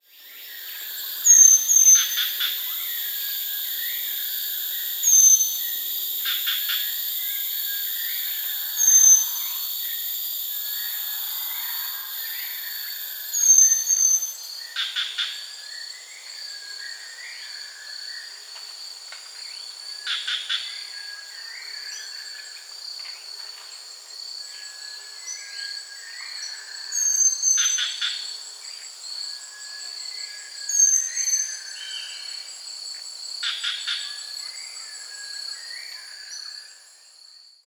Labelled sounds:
White-crowned Forktail (Enicurus leschenaulti)
- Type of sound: call
- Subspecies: frontalis
- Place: Taman Negara, Pahang, Malaysia
- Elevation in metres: 100
- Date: 2023-08-28 18:30